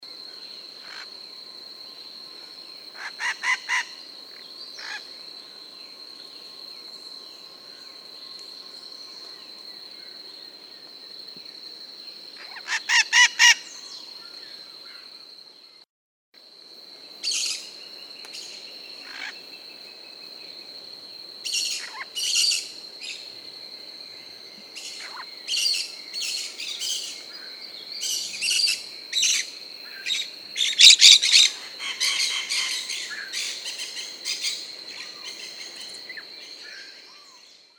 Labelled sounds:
Maroon-bellied Parakeet (Pyrrhura frontalis)
- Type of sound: call
- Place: PP Cruce Caballero, Misiones, Argentina
- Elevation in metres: 650
- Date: 2002-11-21 05:54
- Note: Humid forest. Calls by a single bird in an emergent and then sounds of a small group flying off